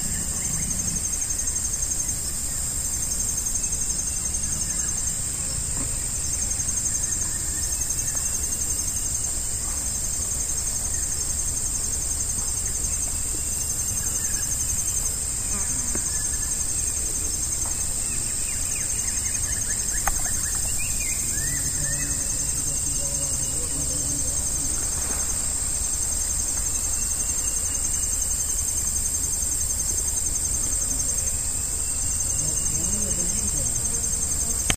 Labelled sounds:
Moluccan Drongo-Cuckoo (Surniculus musschenbroeki)
- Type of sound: song
- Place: Pulau Batudaka, Togian Islands, nr Unauna, Indonesia
- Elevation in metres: 90
- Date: 2011-06-22 09:30
- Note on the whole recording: A very poor recording but evidence that this species is on Togian. [I have other poor recordings of this if required.]